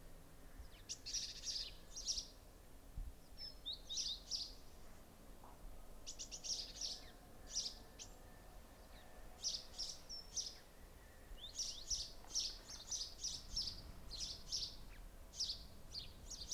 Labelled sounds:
House Sparrow (Passer domesticus)